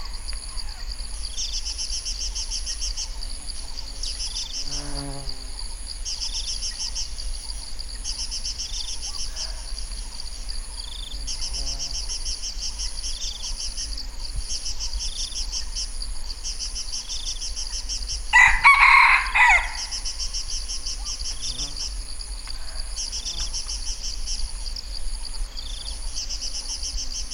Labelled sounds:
Red Junglefowl (Gallus gallus)